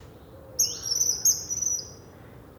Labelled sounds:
Common Kingfisher (Alcedo atthis)
- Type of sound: alarm call
- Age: adult
- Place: Wheldrake Ings NR, York, England, United Kingdom
- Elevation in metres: 10
- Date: 2022-08-12 07:00
- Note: alarm, to accidental snapping of a twig!